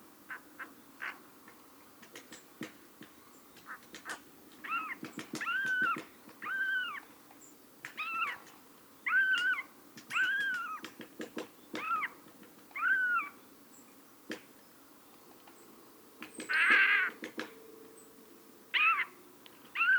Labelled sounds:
Eurasian Jay (Garrulus glandarius)